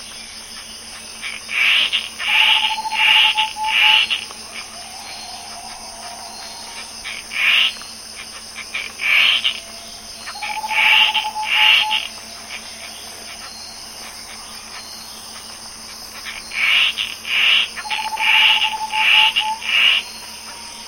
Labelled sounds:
Fluffy-backed Tit-Babbler (Macronus ptilosus)
- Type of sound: call, song
- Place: Borneo Rainforest Lodge, Danum Valley, Sabah, Borneo, Malaysia
- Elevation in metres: 170
- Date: 2015-11-09 10:30